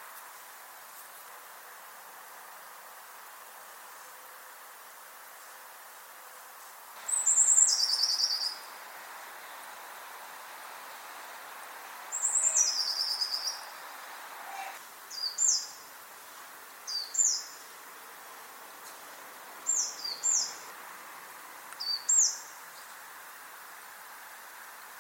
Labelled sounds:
Eurasian Blue Tit (Cyanistes caeruleus)